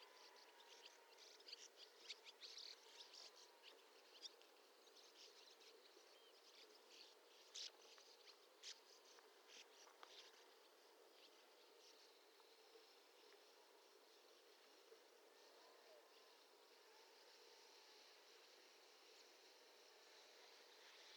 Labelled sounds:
Sand Martin (Riparia riparia)
- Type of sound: flight call